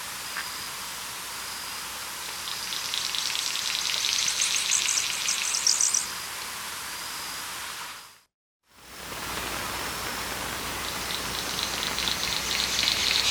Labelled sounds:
King of Saxony Bird-of-paradise (Pteridophora alberti)
- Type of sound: song